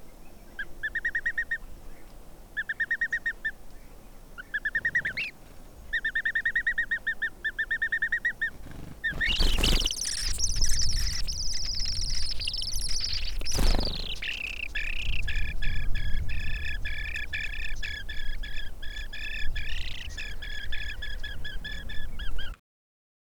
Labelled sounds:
Spot-flanked Barbet (Tricholaema lacrymosa)
- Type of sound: begging call